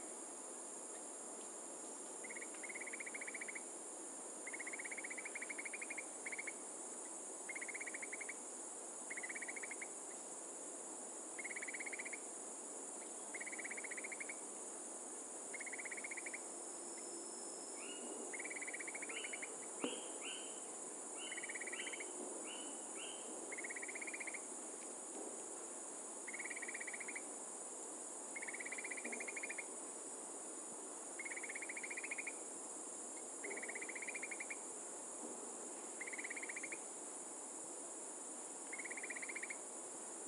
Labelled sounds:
Cream-vented Bulbul (Pycnonotus simplex)